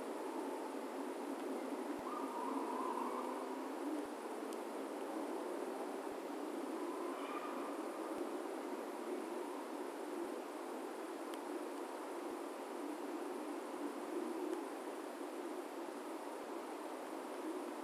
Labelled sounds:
Tawny Owl (Strix aluco)